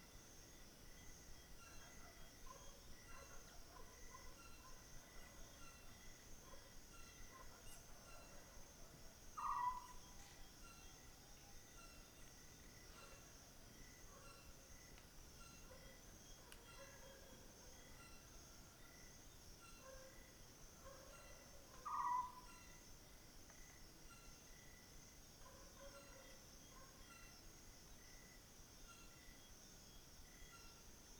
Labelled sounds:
African Scops Owl (Otus senegalensis)
- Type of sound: song